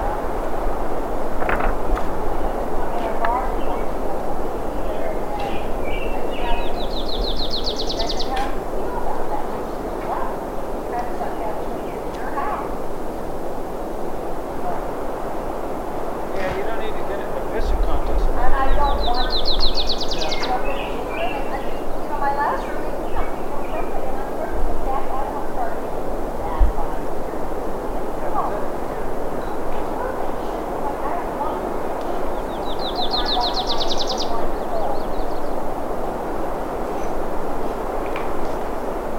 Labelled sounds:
Grace's Warbler (Setophaga graciae)
- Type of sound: song